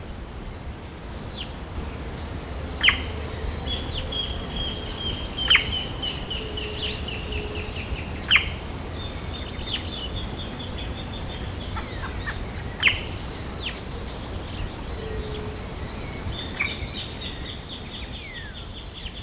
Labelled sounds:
Green-barred Woodpecker (Colaptes melanochloros)
- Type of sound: call
- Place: Victoria, Entre Ríos, Argentina
- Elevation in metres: 10
- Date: 2020-11-25 17:00